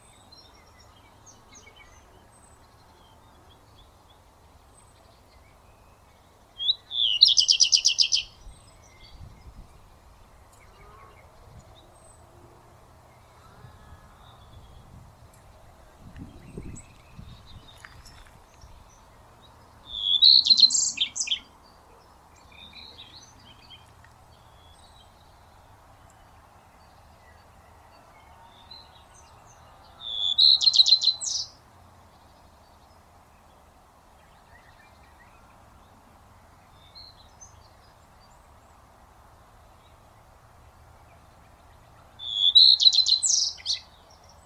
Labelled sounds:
Common Redstart (Phoenicurus phoenicurus)